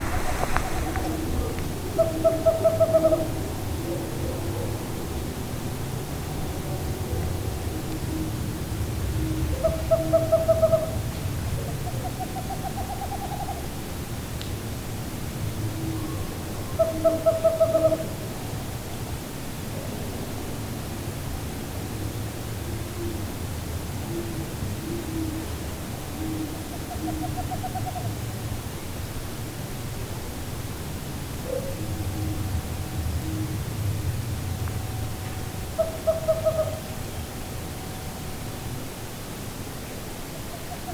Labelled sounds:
Western Screech Owl (Megascops kennicottii)
- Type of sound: call
- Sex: female, male
- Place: Big Dalton Canyon, Glendora, Los Angeles County, California, United States
- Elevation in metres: 380
- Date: 2018-01-20 17:40
- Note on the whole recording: Natural vocalizations from a forested, northwestern-facing slope. The western screech owls were calling from an area with extensive coast live oak, California bay, and some Coulter pines. Recorded at dusk. Equipment: Sony PCM-M10 recorder and a Sennheiser ME67 microphone. Edits: trimmed and normalized to -3 dB